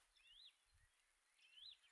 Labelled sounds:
Western Bonelli's Warbler (Phylloscopus bonelli)
- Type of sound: call
- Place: Albatàrrec, Lleida, Catalonia, Spain
- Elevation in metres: 150
- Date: 2019-05-18 19:00